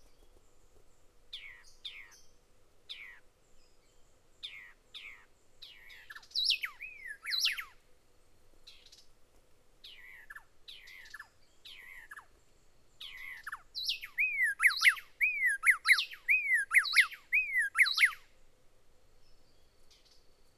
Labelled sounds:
Moustached Wren (Pheugopedius genibarbis)